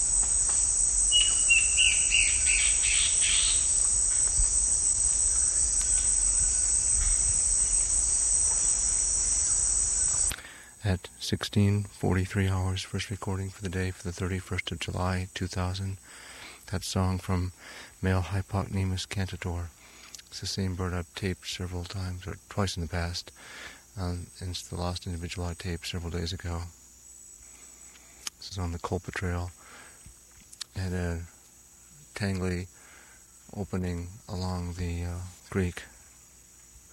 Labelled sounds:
Peruvian Warbling Antbird (Hypocnemis peruviana)
- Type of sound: song